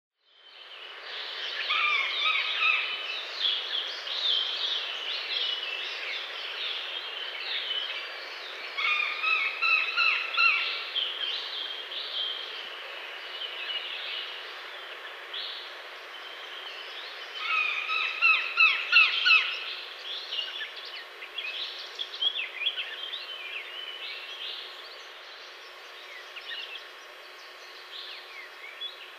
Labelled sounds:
Black Sparrowhawk (Accipiter melanoleucus)